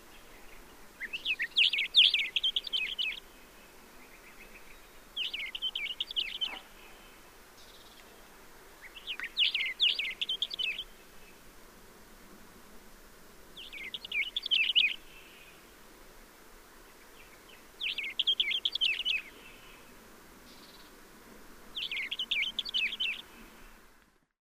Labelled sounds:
Hume's Wheatear (Oenanthe albonigra)
- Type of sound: song